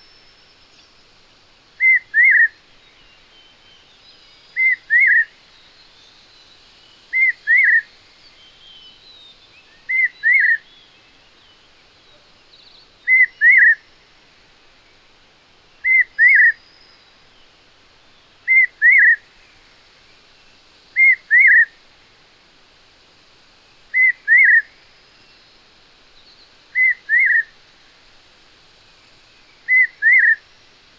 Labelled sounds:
Large Hawk-Cuckoo (Hierococcyx sparverioides)